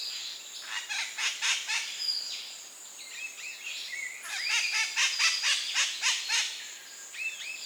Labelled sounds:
White-eyed Parakeet (Psittacara leucophthalmus)
- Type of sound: call
- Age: adult
- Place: Fredberg proper approach trail, Sipaliwini, Suriname
- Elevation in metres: 130
- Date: 2023-04-09 09:45